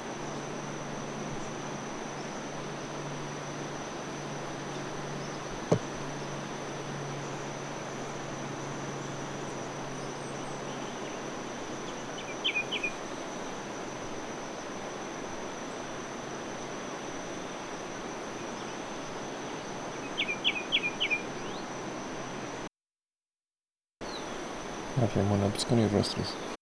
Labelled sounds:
Black-striped Sparrow (Arremonops conirostris)
- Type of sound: song